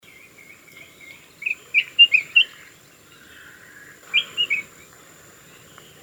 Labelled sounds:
Flame-throated Bulbul (Rubigula gularis)
- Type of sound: call, song
- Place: Betki-Khandola, North Goa, Goa, India
- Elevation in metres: 50
- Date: 2014-08-29 11:30